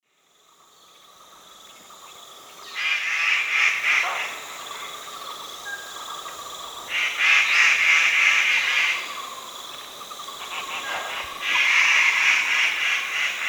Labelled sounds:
Grey Treepie (Dendrocitta formosae)
- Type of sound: call
- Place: Communist Camp Area, Phu Hin Rong Kla National Park, Thailand
- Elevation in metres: 1300
- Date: 2014-12-18 17:30